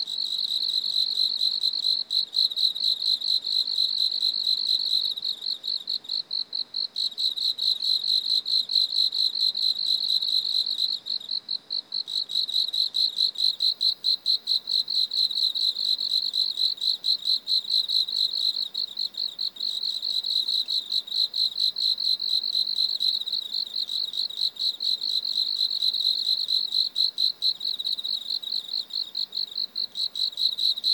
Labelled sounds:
Japanese burrowing cricket (Velarifictorus micado)
- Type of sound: calling song